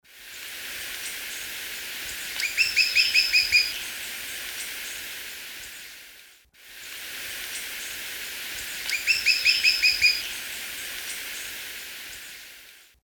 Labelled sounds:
Black-throated Tody-Tyrant (Hemitriccus granadensis)
- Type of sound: call
- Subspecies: pyrrhops
- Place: Zamora-Chinchipe: Tapichalaca reserve, Quebrada Honda, Ecuador
- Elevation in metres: 2500